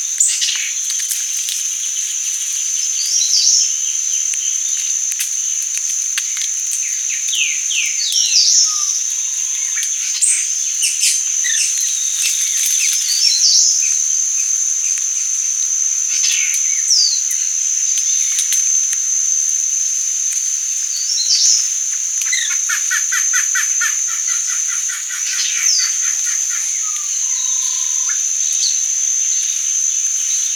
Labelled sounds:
Squirrel Cuckoo (Piaya cayana)
- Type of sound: call
- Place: Radisson Summit Hotel, Panamá, Panama
- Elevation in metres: 110
- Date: 2018-03-25 07:40
- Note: Recording filtered and amplified 4x. Cuckoo calls at 0:00, 00:10, 00:16, and 00:25